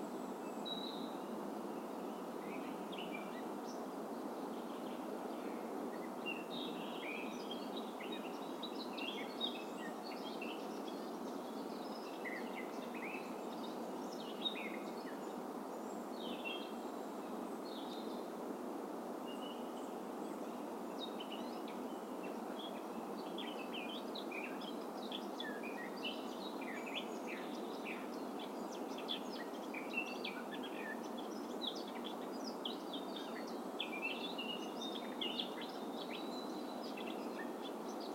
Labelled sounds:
Eurasian Blackcap (Sylvia atricapilla)
- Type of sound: song